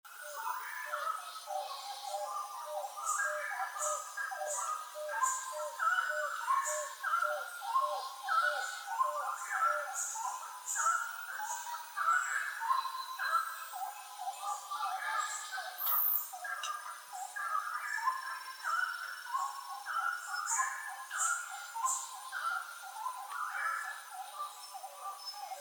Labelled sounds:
Grey-cowled Wood Rail (Aramides cajaneus)
- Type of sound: song
- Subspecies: cajaneus
- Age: adult
- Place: Chalalán Lodge, Parque Nacional Madidi, La Paz, Bolivia
- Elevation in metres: 360
- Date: 2023-11-02 04:12
- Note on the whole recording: interval altered at 1:37, 2:35 (better); choruses, fully dark pre-dawn, not seen; interval shortened at 3:35 from 0429 hours, some clean wood-rail, but some overlap with screech-owl